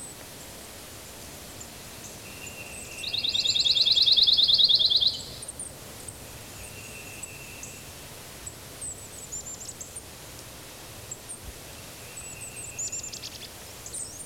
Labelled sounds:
Pine Warbler (Setophaga pinus)
- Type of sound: song